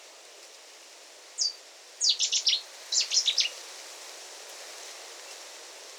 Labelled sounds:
Cetti's Warbler (Cettia cetti)
- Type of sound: song
- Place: Arrondissement du Havre (near Saint-Vigor-d'Ymonville), Seine-Maritime, Normandy, around pk16, France
- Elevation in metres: 0
- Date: 2023-06-04 18:23